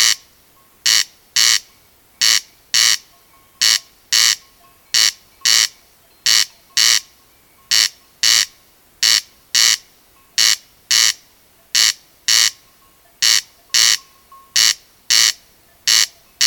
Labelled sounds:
Corn Crake (Crex crex)
- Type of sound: song